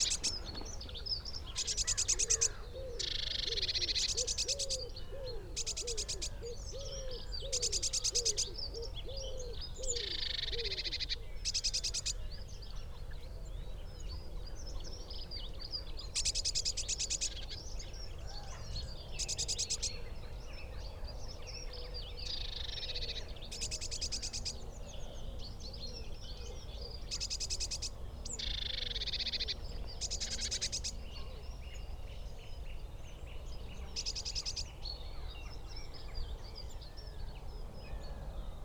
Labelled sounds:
Eurasian Blue Tit (Cyanistes caeruleus)
- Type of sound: call
- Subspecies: obscurus
- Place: Ryedale District (near Helperthorpe), North Yorkshire, England, United Kingdom
- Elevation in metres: 80
- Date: 2023-03-11 07:40